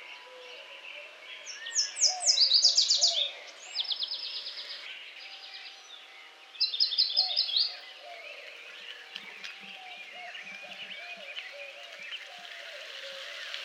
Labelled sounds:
American Yellow Warbler (Setophaga aestiva)
- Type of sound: song